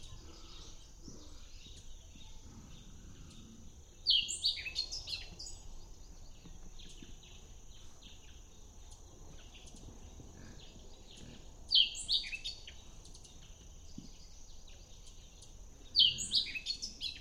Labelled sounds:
Orange-billed Nightingale-Thrush (Catharus aurantiirostris)